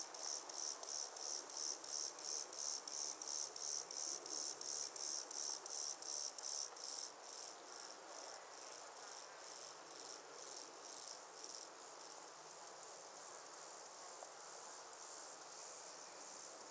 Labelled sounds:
Chorthippus mollis
- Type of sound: calling song